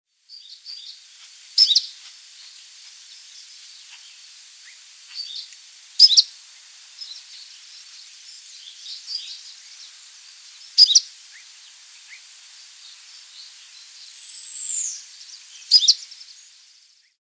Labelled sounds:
Hume's Leaf Warbler (Phylloscopus humei)
- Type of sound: call
- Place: Bolshoi Almatinskiy, Kazakhstan
- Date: 2006-05-18